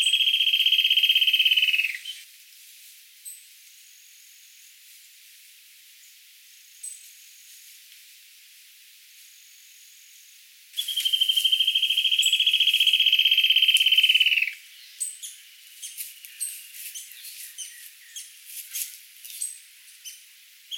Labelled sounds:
White-browed Antbird (Myrmoborus leucophrys)
- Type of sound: song